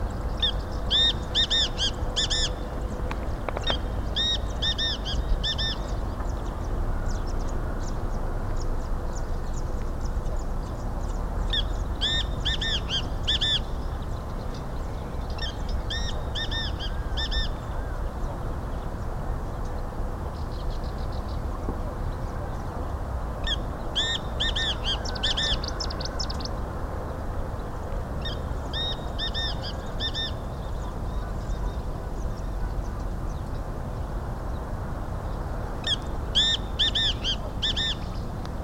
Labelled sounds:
Black Francolin (Francolinus francolinus)
- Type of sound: song
- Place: Akrotiri, Akrotiri and Dhekelia, Cyprus
- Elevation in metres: 0
- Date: 2018-05-28 06:00